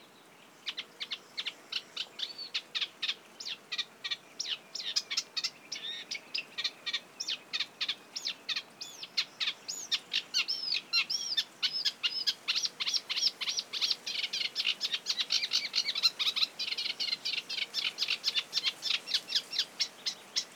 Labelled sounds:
Eurasian Reed Warbler (Acrocephalus scirpaceus)
- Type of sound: song
- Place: Stomoplo Marsh, Primorsko, Bulgaria
- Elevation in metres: 0
- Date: 2022-05-09 11:27